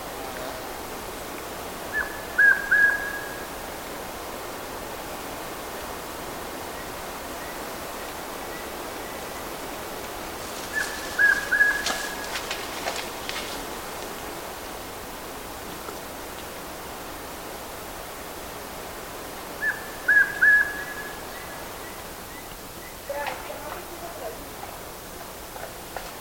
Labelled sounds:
Tawny Antpitta (Grallaria quitensis)